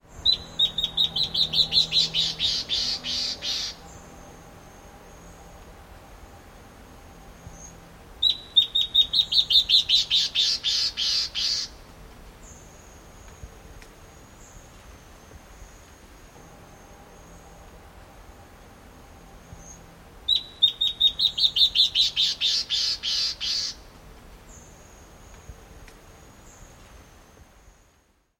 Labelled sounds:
Guianan Warbling Antbird (Hypocnemis cantator)
- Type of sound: song
- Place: La Escalera, Bolívar, Venezuela
- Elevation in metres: 1400
- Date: 2015-02-11 05:30